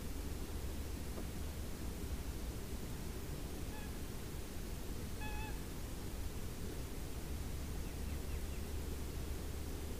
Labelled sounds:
Eurasian Coot (Fulica atra)
- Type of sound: call
- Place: Linden, Cuijk, Noord-Brabant, Netherlands
- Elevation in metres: 10
- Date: 2021-04-30 03:14